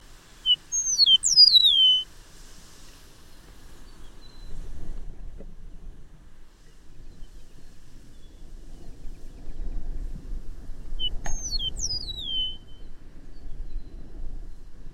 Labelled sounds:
Eastern Meadowlark (Sturnella magna)
- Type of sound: call, song
- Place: General Bravo, Nuevo León, Mexico
- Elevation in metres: 260
- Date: 2017-05-15 13:00